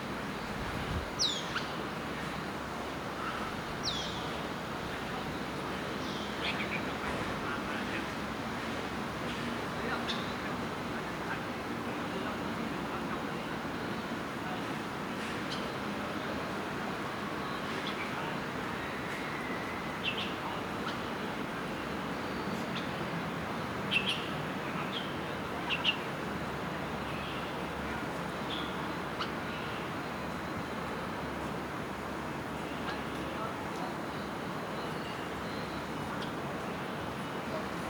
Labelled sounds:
White-breasted Waterhen (Amaurornis phoenicurus)
- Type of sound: call